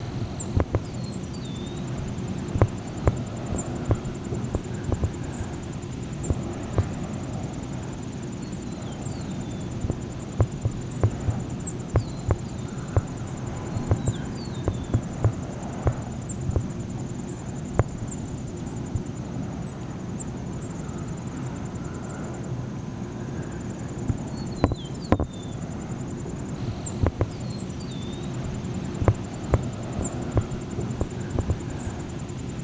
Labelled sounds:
Eastern Meadowlark (Sturnella magna)
- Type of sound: song
- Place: Fairbanks Township (near Garden), Delta County, Michigan, United States
- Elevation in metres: 200
- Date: 2021-10-05 09:00
- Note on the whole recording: Did not expect to hear an Eastern Meadowlark sing in this season. The bird was distant and unseen in a meadow by a dusty road where I was, but its song was unmistakeable. Two more Eastern Meadowlarks were perched in a tree close by, along with a number of vociferous European Starlings. This recording is of the singing bird in the distance. The nearer birds were drowned out by the starlings. Cattle and Sandhill Cranes were in the meadow, which had mostly native grasses and some small shrubs and trees. Also seen nearby were a few White-crowned Sparrows, Vesper Sparrows and a late Indigo Bunting. Fog early in the morning, that had cleared shortly before this recording was made